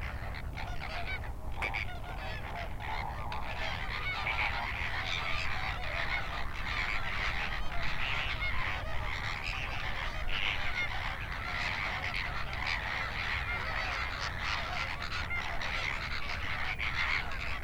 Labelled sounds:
Greater Flamingo (Phoenicopterus roseus)
- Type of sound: call